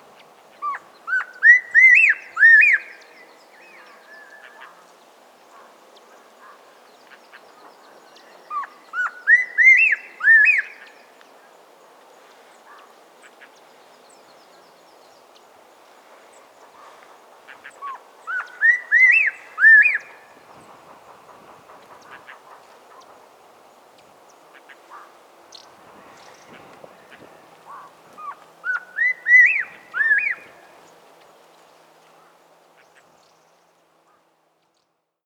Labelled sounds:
Spotted Laughingthrush (Ianthocincla ocellata)
- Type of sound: song